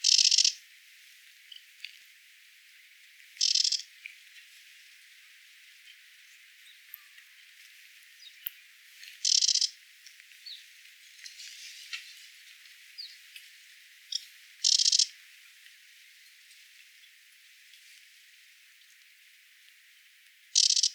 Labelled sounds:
Spectacled Warbler (Curruca conspicillata)
- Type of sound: alarm call
- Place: Sal Rei, Boa Vista, Cape Verde
- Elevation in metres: 0
- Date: 2024-01-27 10:25